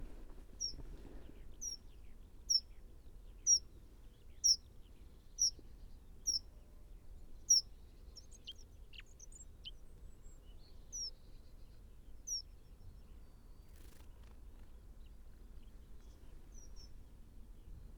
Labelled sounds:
Dunnock (Prunella modularis)
- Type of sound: call, song
- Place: Ryedale District (near West Lutton), North Yorkshire, England, United Kingdom
- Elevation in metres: 100
- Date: 2016-03-29 06:56
- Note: Dunnock call and song ... not filtered ... parabolic ... background noise